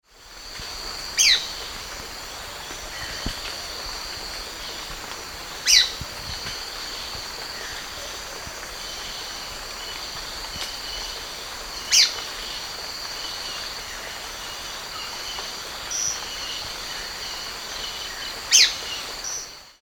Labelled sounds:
White-bearded Manakin (Manacus manacus)
- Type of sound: call?
- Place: ExplorNapo and ACTS, Loreto, Peru
- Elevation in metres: 100
- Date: 2011-08-10 14:05
- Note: Male 1 m. off ground in dense growth at edge of clearing